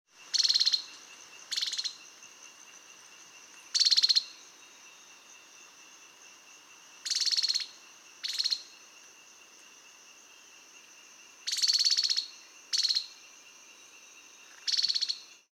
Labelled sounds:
Ferruginous-backed Antbird (Myrmoderus ferrugineus)
- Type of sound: call
- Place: Brownsberg, Brokopondo, Suriname
- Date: 2014-03-20 09:30